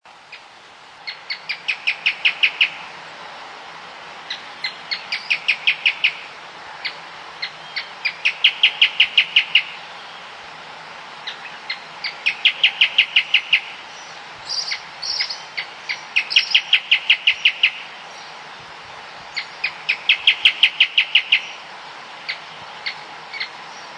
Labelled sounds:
Band-tailed Hornero (Furnarius figulus)
- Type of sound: song
- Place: Frade - Angra dos Reis - RJ, Brazil
- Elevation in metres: 10
- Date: 2007-04-15 05:50